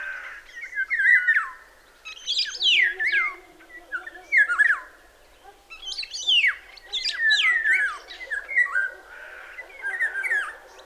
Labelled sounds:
Eurasian Golden Oriole (Oriolus oriolus)